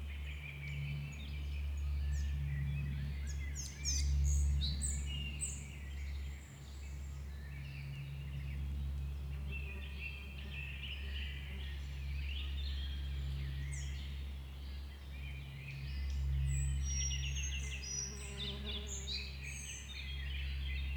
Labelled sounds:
Collared Flycatcher (Ficedula albicollis)
- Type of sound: song